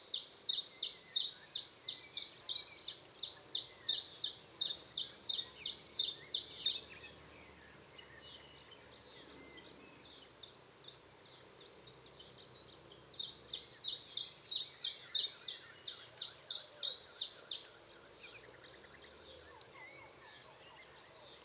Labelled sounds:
Common Chiffchaff (Phylloscopus collybita)
- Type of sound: song